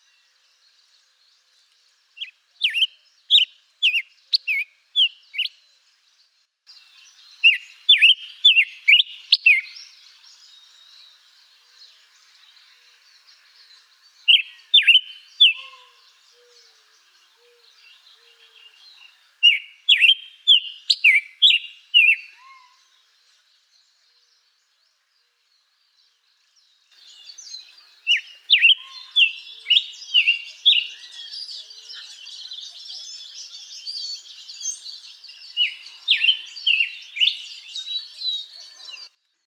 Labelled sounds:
Hepatic Tanager (Piranga hepatica)
- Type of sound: subsong